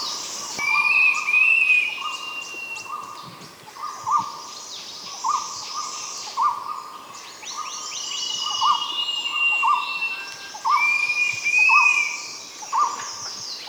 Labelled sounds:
Spectacled Barwing (Actinodura ramsayi)
- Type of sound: song